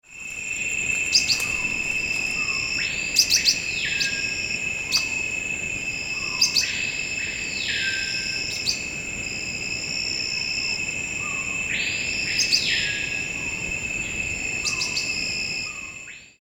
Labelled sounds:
Spot-backed Antbird (Hylophylax naevius)
- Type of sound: Call
- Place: Papaïchton, Abattis Kottica, French Guiana
- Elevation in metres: 50
- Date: 2011-09-10